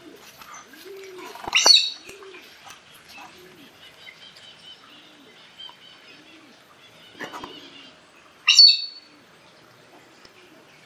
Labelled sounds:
Chestnut-eared Aracari (Pteroglossus castanotis)
- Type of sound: song
- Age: adult
- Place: Reserva do Setor Sítio de Recreio Caraíbas-Goiânia, Goiás, Brazil
- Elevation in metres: 750
- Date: 2019-11-06 9:40